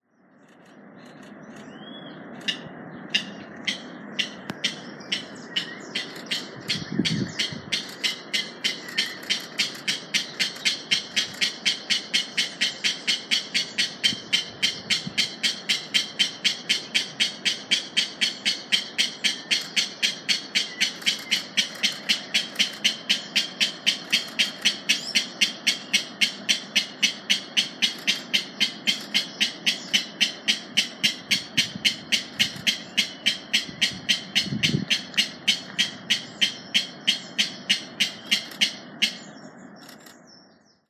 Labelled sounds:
Mangrove Rail (Rallus longirostris)
- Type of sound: song
- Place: Peruíbe, Peruíbe, State of São Paulo, Brazil
- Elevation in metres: 10
- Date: 2023-11-10 09:00